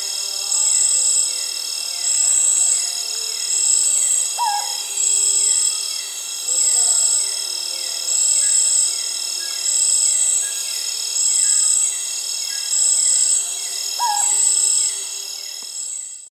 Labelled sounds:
Sunda Scops Owl (Otus lempiji)
- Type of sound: song